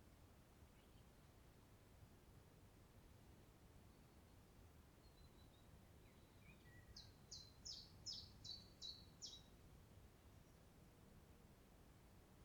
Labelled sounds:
Common Chiffchaff (Phylloscopus collybita)